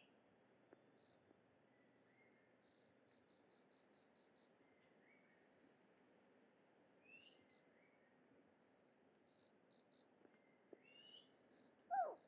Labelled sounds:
Collared Scops Owl (Otus lettia)
- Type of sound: duet